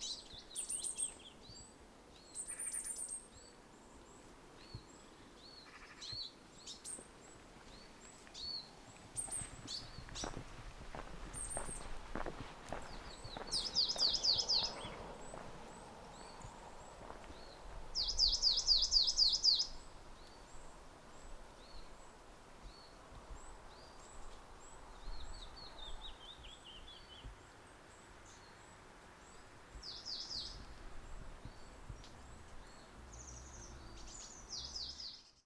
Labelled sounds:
Coal Tit (Periparus ater)